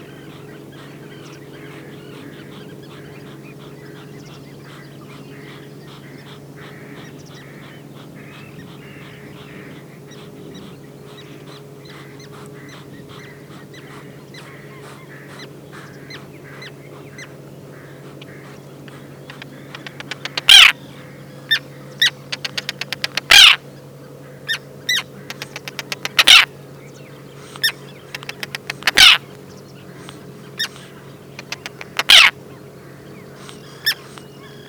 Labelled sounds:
Common Tern (Sterna hirundo)